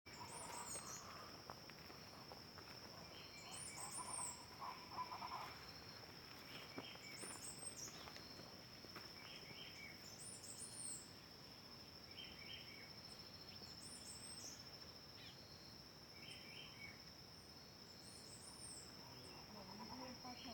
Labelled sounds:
Black-headed Brushfinch (Arremon atricapillus)
- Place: Reserva Natural Manantial de la Aurora, Lebrija, Santander, Colombia
- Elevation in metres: 1000
- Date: 2022-07-12 09:00